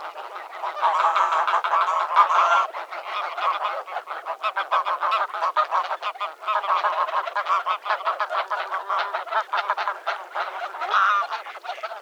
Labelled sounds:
Greylag Goose (Anser anser)